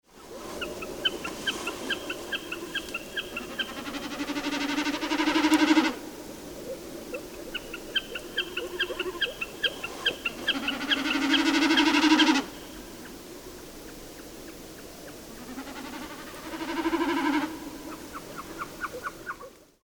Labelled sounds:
Common Snipe (Gallinago gallinago)
- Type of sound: song
- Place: Tierp, Uppsala län, Sweden
- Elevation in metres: 10
- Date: 2016-05-05 22:10